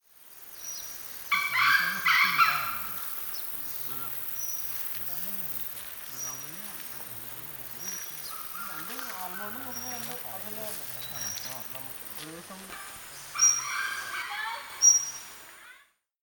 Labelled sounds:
Grey Junglefowl (Gallus sonneratii)
- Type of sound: call
- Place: Thattekad Bird Sanctuary, India
- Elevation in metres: 50
- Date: 2017-11-12 07:30
- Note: within the undergrowth